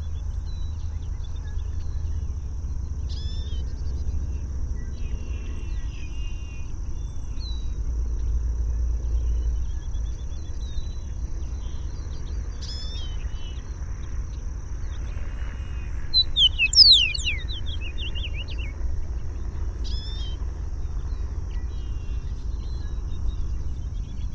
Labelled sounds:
Eastern Meadowlark (Sturnella magna)
- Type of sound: song